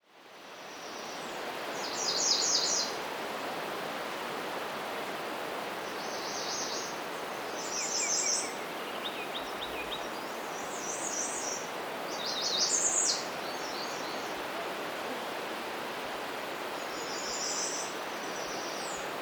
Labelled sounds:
American Redstart (Setophaga ruticilla)
- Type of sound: song
- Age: adult
- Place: Little Kennebago Lake, Franklin Co., Maine, United States
- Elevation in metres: 550
- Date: 2017-06-09 17:01
- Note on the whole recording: 3 birds singing - natural vocalization in light rain and bugs